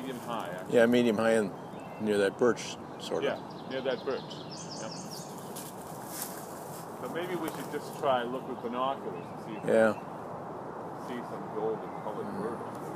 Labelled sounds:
Prothonotary Warbler (Protonotaria citrea)
- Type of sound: song